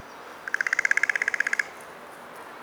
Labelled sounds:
Hooded Crow (Corvus cornix)
- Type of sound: aberrant
- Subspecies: cornix
- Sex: female
- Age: adult
- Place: Berlin-Kreuzberg, Mariannenplatz, Germany
- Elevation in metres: 40
- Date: 2024-04-10 15:51
- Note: Hooded crow (Corvus cornix): A rattle call suffixed with a "coo" (barely audible) by a female Hooded crow who trespassed the territory of another crow and now tried to pacify the other bird. Urban park enviroment with maple, poplar, basswood and plane trees, and also some bushes and lawns. Zoom H1essential; Gain: 20 dB; NR: -6 dB; HPF: Yes; LPF: No; SNR-Quality: B (37 dB ISO /ITU). Weather: 14° C, windstill, hazy sky